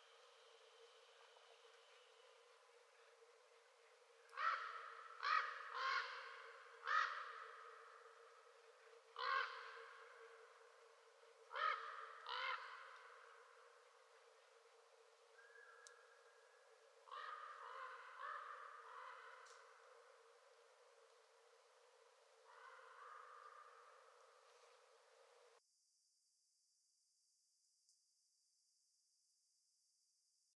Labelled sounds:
Northern Raven (Corvus corax)
- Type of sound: one raven's wing beats as it flys in opens the sound byte. a squirrel's chatter